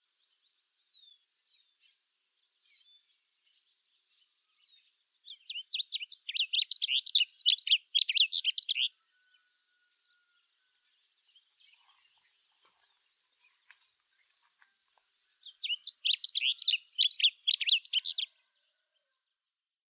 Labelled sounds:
Blue Grosbeak (Passerina caerulea)
- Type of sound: song